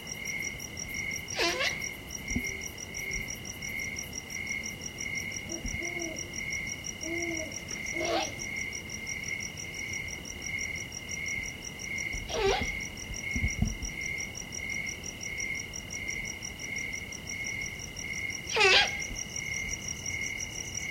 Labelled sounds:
Great Horned Owl (Bubo virginianus)
- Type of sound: call